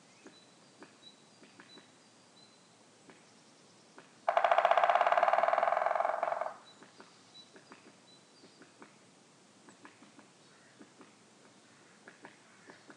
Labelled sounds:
White-backed Woodpecker (Dendrocopos leucotos)
- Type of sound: drumming